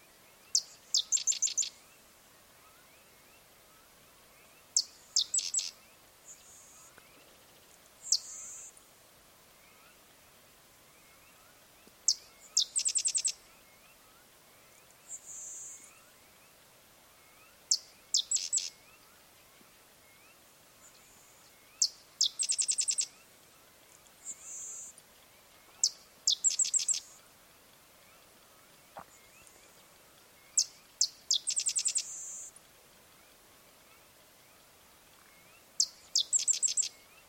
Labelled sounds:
Sedge Wren (Cistothorus stellaris)
- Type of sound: song